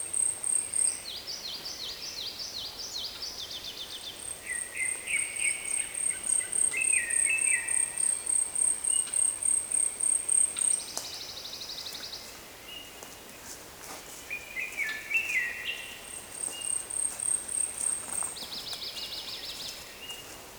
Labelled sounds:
Asian Stubtail (Urosphena squameiceps)
- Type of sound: song